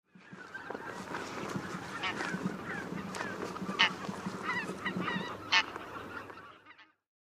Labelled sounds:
Greylag Goose (Anser anser)
- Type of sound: alarm call
- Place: Weseraue, Windheim, Minden-Lübbecke (near Petershagen), Detmold, Nordrhein-Westfalen, Germany
- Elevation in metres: 30
- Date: 2009-12-28 14:35
- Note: Recording Equipment: Telinga Pro7 + Tascam HDP2